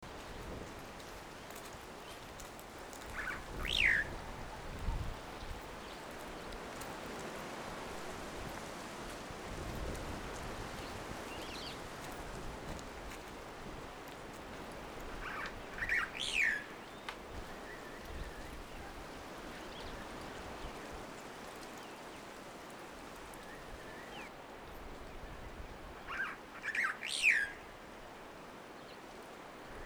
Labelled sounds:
Rüppell's Starling (Lamprotornis purpuroptera)
- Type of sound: call
- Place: Kerio Valley, Kenya
- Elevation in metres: 1100
- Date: 2012-03-01 00:00